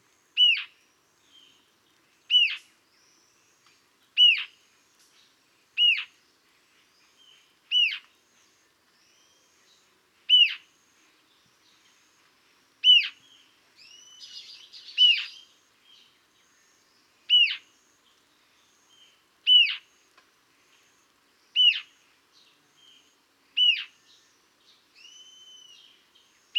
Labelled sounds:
White-browed Antbird (Myrmoborus leucophrys)
- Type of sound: call